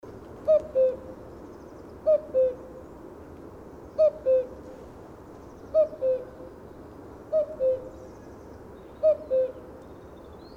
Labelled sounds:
Common Cuckoo (Cuculus canorus)
- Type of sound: song
- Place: Coll del Bruc, Anoia, Catalunya, Spain
- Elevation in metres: 650
- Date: 2018-04-12 09:30